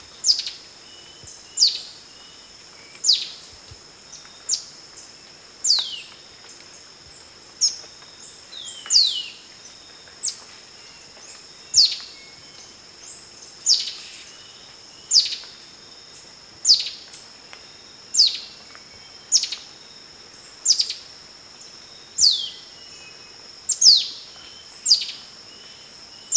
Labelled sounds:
Fulvous Shrike-Tanager (Lanio fulvus)